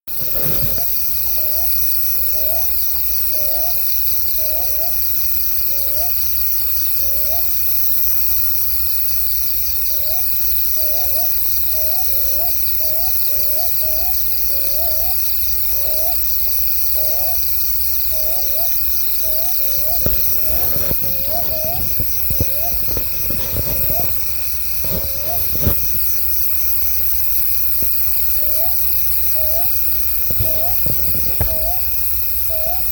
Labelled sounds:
Brown Hawk-Owl (Ninox scutulata)
- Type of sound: call
- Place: Maguri bill, Tinsukia, Assam, India
- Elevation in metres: 120
- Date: 2019-03-29 18:30
- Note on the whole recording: Two individual are calling each other